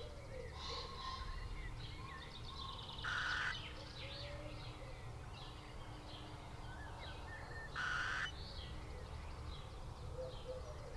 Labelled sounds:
Little Owl (Athene noctua)
- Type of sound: call